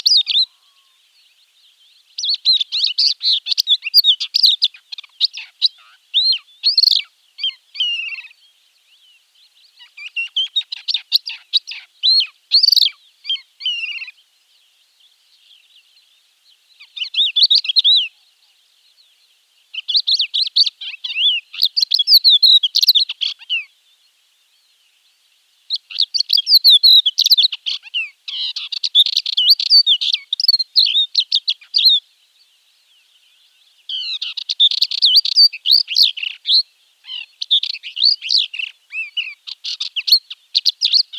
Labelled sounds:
Thekla's Lark (Galerida theklae)